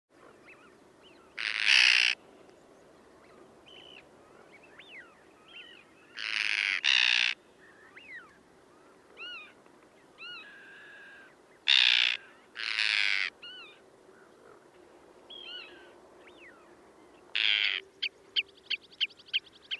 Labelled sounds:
Arctic Tern (Sterna paradisaea)
- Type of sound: alarm call
- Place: Mývatn, Iceland
- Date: 2011-05-31 15:16